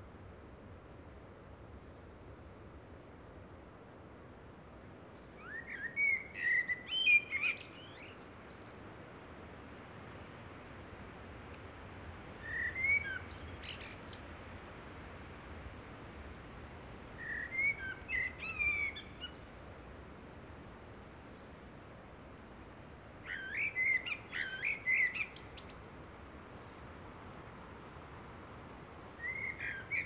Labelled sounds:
Common Blackbird (Turdus merula)
- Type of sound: song